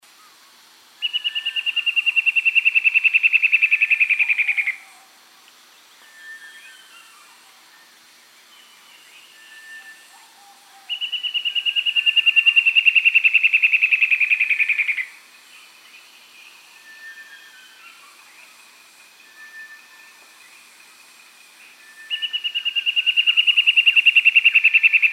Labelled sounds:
White-browed Antbird (Myrmoborus leucophrys)
- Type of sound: song
- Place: Parque Estadual Chandless, Santa Rosa do Purus, Acre, Brazil
- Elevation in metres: 280
- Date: 2008-08-09 13:15
- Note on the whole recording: DCB 632-21